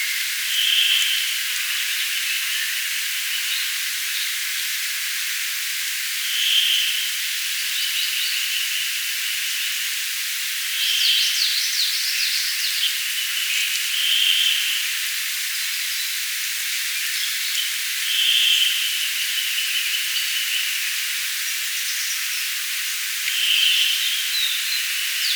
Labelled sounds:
Brambling (Fringilla montifringilla)
- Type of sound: call